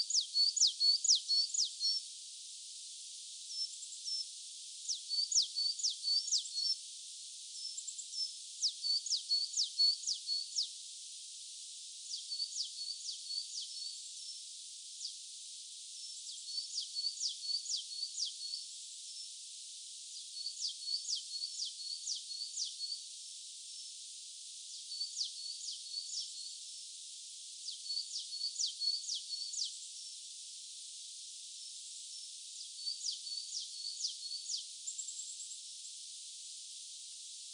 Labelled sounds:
Coal Tit (Periparus ater)